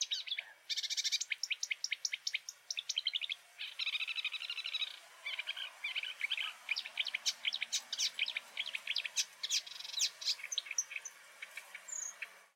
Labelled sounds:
Marsh Warbler (Acrocephalus palustris)
- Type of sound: song